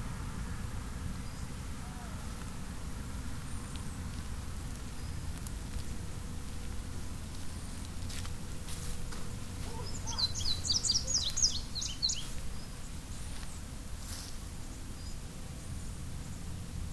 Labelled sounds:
Indigo Bunting (Passerina cyanea)
- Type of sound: song